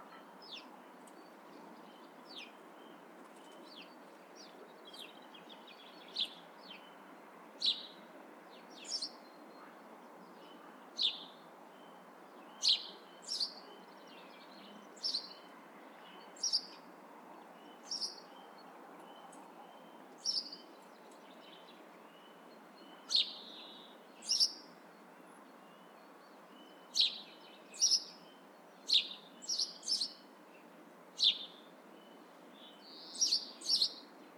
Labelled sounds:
House Sparrow (Passer domesticus)
- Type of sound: call